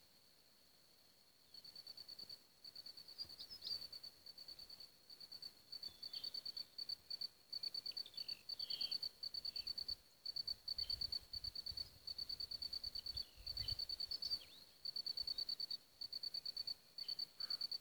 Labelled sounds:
Wedge-tailed Grass Finch (Emberizoides herbicola)
- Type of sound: song